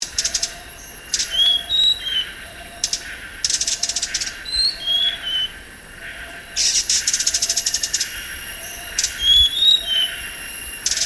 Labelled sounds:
Grey-chested Jungle Flycatcher (Cyornis umbratilis)
- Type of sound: song
- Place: Poring Hot Springs, Sabah, Borneo, Malaysia